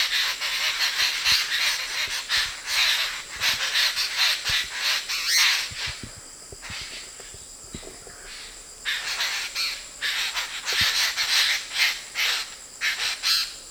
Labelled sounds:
Jungle Babbler (Argya striata)
- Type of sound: call
- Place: Porora, India
- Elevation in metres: 50
- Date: 2023-04-26 18:30
- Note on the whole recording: Foraging